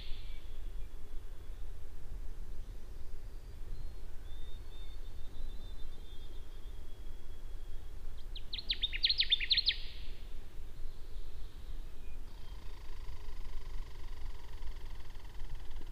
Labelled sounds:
Connecticut Warbler (Oporornis agilis)
- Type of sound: song